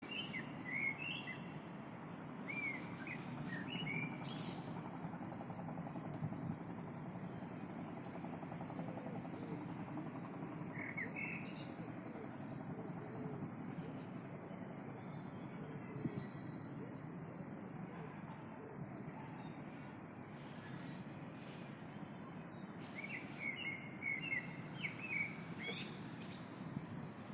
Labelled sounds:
Common Blackbird (Turdus merula)
- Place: Prague, Hlavní město Praha, Hlavní město Praha, Czech Republic
- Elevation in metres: 260
- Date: 2019-05-01 14:43
- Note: Запись не изменялась. Место обитания: городской парк